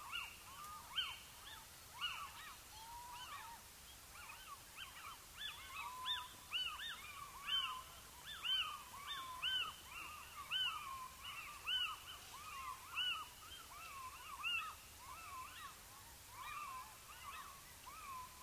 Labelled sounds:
Little Owl (Athene noctua)